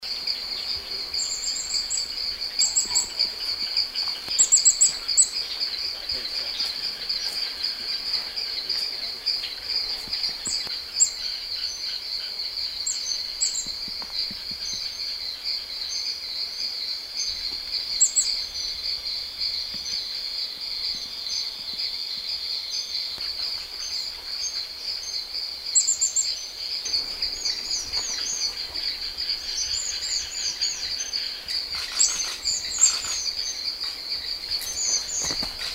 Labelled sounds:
Common Sunbird-Asity (Neodrepanis coruscans)
- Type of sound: song
- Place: Ranomafana National Park, Fianarantsoa, Madagascar
- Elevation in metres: 1100
- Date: 2013-11-21 16:30